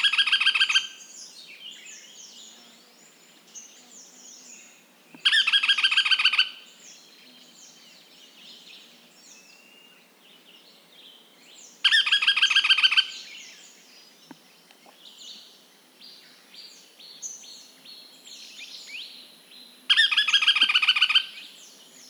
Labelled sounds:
White-eyed Foliage-gleaner (Automolus leucophthalmus)
- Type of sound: song